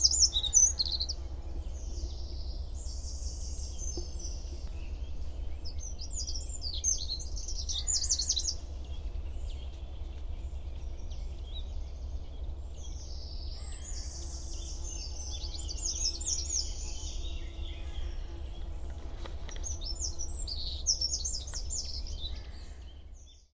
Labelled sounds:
Eurasian Wren (Troglodytes troglodytes)
- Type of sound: aberrant